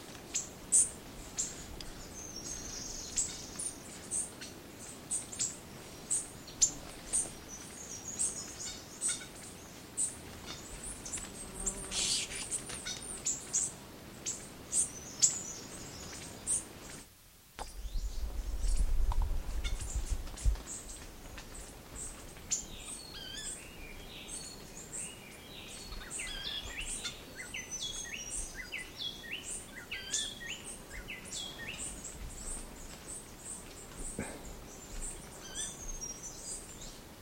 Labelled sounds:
Grey-hooded Bush Tanager (Cnemoscopus rubrirostris)
- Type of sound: song